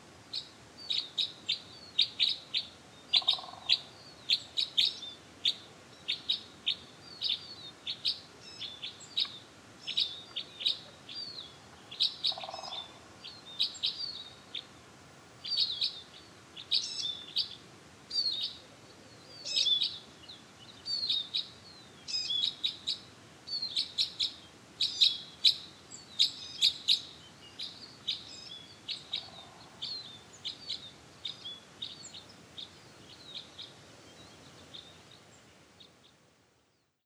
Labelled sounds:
Red Crossbill (Loxia curvirostra)
- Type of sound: flight call